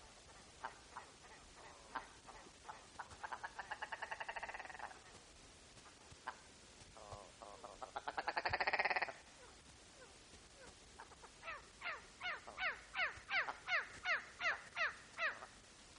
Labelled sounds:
Willow Ptarmigan (Lagopus lagopus)
- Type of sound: call